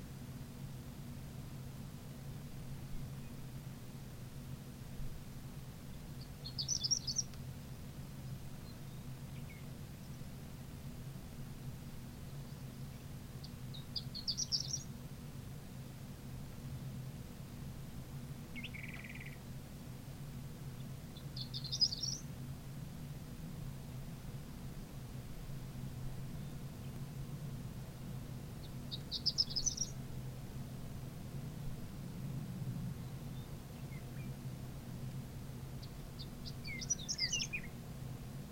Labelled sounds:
Horned Lark (Eremophila alpestris)
- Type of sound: song